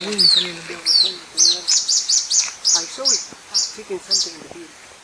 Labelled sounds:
Tawny-breasted Myiobius (Myiobius villosus)
- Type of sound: song
- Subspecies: villosus
- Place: El Monte Lodge, Mindo, Pichincha, Ecuador
- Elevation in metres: 1400
- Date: 2012-12-15 11:00